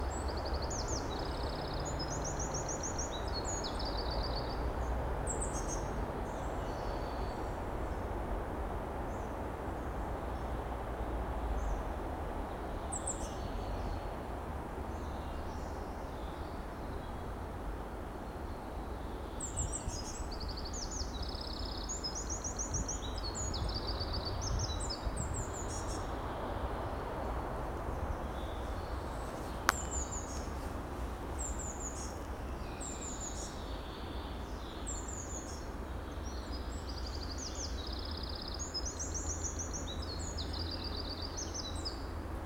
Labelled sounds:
Eurasian Wren (Troglodytes troglodytes)
- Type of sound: song
- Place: Dubna, Gorod Dubna, Moscow Oblast, Russian Federation
- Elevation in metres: 120
- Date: 2023-04-28 10:30